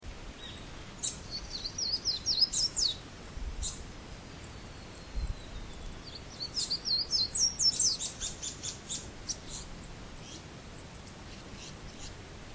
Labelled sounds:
Golden-crowned Warbler (Basileuterus culicivorus)
- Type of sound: call, song
- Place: Trilha da Figueira, Tavares, Rio Grande do Sul, Brazil
- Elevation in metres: 10
- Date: 2011-09-20 17:00
- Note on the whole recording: Pair in forest near the Lagoa do Peixe